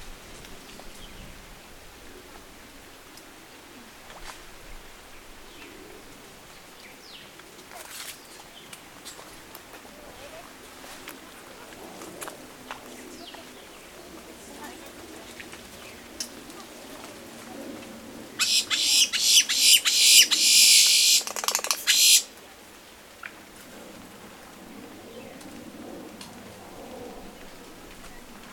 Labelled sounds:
Boat-tailed Grackle (Quiscalus major)
- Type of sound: song